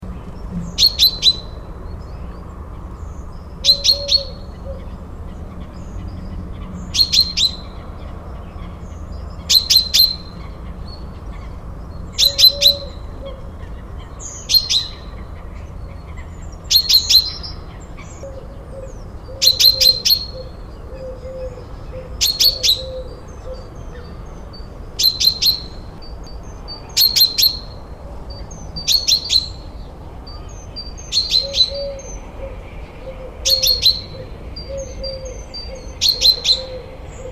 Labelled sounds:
Common Chaffinch (Fringilla coelebs)
- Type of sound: call
- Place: Sirmione, Provincia di Brescia, Lombardia, Italy
- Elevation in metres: 70
- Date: 2016-02-13 16:41